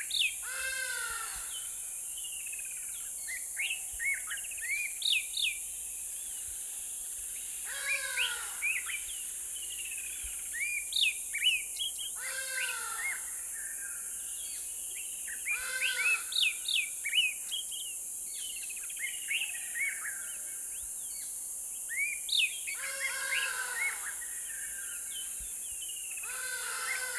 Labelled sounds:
Kurrichane Thrush (Turdus libonyana)
- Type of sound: song
- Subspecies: libonyana
- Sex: male
- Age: adult
- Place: Emakhazeni Local Municipality (near Emgwenya), Nkangala, Mpumalanga, South Africa
- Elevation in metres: 1100
- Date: 2011-01-08 05:30